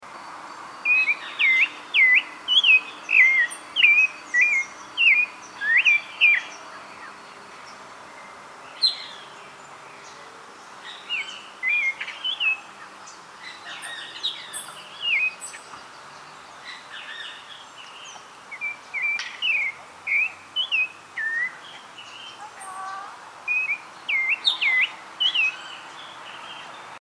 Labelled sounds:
Clay-colored Thrush (Turdus grayi)
- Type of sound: song
- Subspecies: casius
- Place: Universidad Nacional, San Isidro de El General, San José, Costa Rica
- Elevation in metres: 750
- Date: 2019-02-14